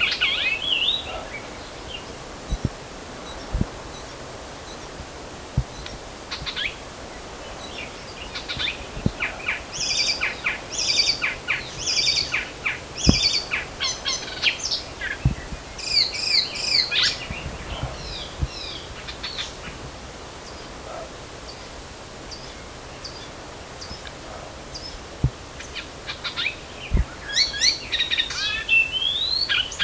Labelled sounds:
Icterine Warbler (Hippolais icterina)
- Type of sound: song